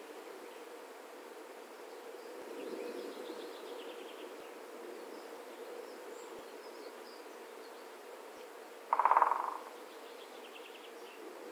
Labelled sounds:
Great Spotted Woodpecker (Dendrocopos major)